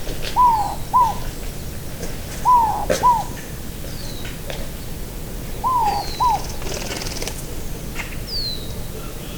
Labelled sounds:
Inca Dove (Columbina inca)
- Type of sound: song
- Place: Tres de Mayo, Emiliano Zapata, Morelos, Mexico
- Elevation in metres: 1500
- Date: 2020-09-20 07:30